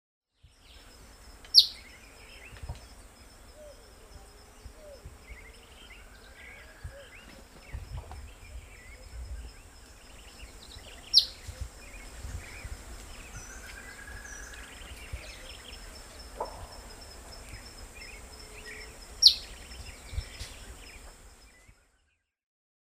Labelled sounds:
Ash-throated Casiornis (Casiornis fuscus)
- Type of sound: call
- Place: Caetité, Bahia., Brazil
- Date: 2010-11-27 9:00